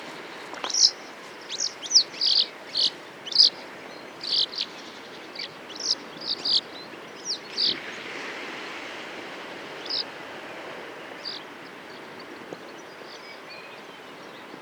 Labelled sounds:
Western Yellow Wagtail (Motacilla flava)
- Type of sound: flight call
- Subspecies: cinereocapilla
- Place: Rogliano, Haute-Corse, Corse, France
- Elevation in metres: 0
- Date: 2019-04-06 07:00